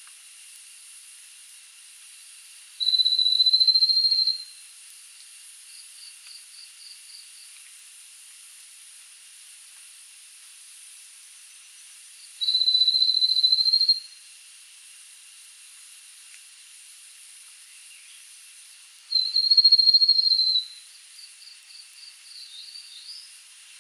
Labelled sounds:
Grey-throated Babbler (Stachyris nigriceps)
- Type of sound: song